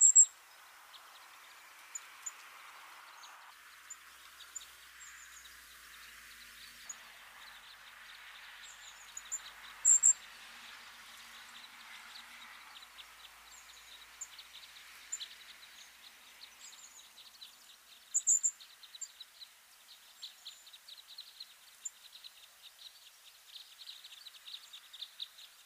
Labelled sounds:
Common Firecrest (Regulus ignicapilla)
- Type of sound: call
- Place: refugio de la serpiente, estepa, Sevilla, Andalucía, Spain
- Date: 2015-12-21